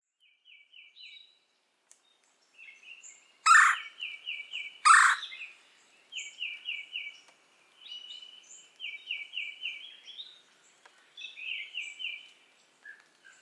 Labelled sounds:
Red-bellied Woodpecker (Melanerpes carolinus)
- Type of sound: call
- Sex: male
- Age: adult
- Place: Skidaway Island, Chatham County, GA USA, United States
- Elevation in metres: 0
- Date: 2021-02-28 07:30
- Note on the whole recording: Longish file demonstrating the behavior of a Red-bellied Woodpecker at a potential nesting cavity. A one or two note call answered by a more distant bird, plus drumming. This call sequence has been used for the past week or more at this location. The file is a blend of two recordings within seconds of one another to get the drumming. The cadence is intact with the exception of brief human interruption and a dog bark. Normalization to -6dBA One pass with noise reduction to attenuate the background